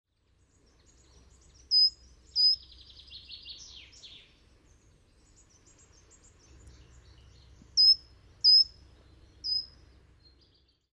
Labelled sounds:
Short-toed Treecreeper (Certhia brachydactyla)
- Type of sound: call
- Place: Kullen, Höganäs Municipality, Skåne län, Sweden
- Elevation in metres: 40
- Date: 2020-04-20 10:00